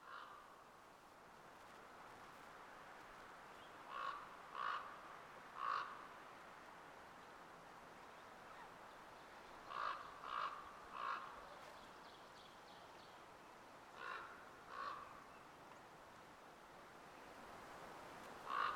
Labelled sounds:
Northern Raven (Corvus corax)
- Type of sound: call